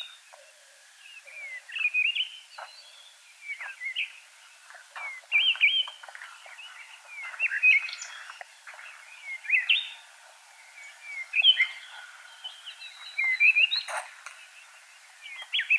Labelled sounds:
Cape Robin-Chat (Cossypha caffra)
- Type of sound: call